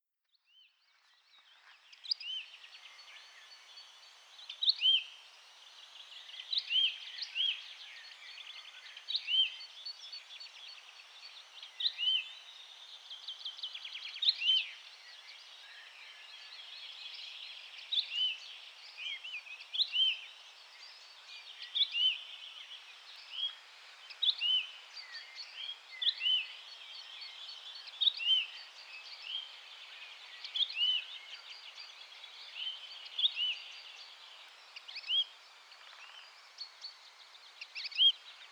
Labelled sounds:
Woodlark (Lullula arborea)
- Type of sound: call
- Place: Deelen, Ede, Gelderland, Netherlands
- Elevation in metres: 80
- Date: 2017-04-07 12:28